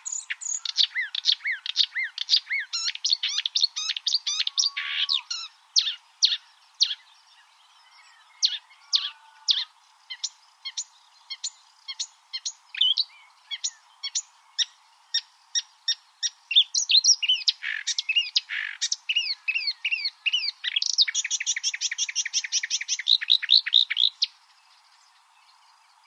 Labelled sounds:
Marsh Warbler (Acrocephalus palustris)
- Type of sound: song